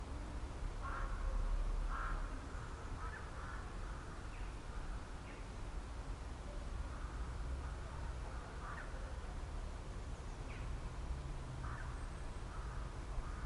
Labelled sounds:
Rook (Corvus frugilegus)
- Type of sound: call
- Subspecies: frugilegus
- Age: adult
- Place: Gmina Kęty (near Kęty), Powiat oświęcimski, Małopolskie, Poland
- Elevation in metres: 280
- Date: 2022-01-10 9:10